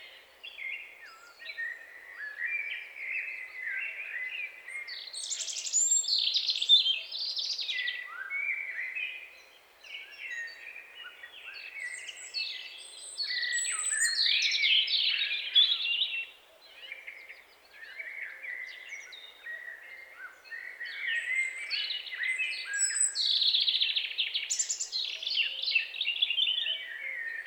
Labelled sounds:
European Robin (Erithacus rubecula)
- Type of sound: song